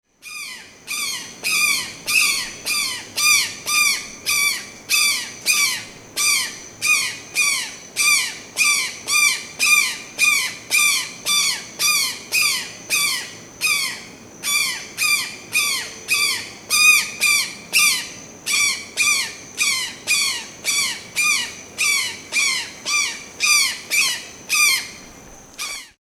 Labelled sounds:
Brown Jay (Psilorhinus morio)
- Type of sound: call
- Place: Omega Tours Lodge, La Cuenca, Atlantida, Honduras
- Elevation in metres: 220
- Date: 2015-08-14 07:25